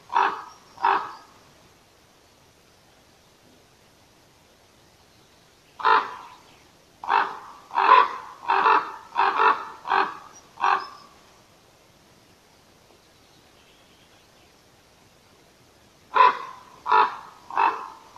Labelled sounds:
Northern Raven (Corvus corax)
- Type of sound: call